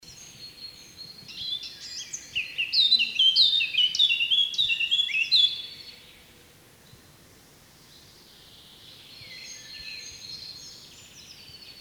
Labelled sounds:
Eurasian Blackcap (Sylvia atricapilla)
- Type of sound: song
- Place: Gurre Sø, Denmark
- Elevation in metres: 10
- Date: 1982-05-24
- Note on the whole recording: Tape ref. 1A 416-451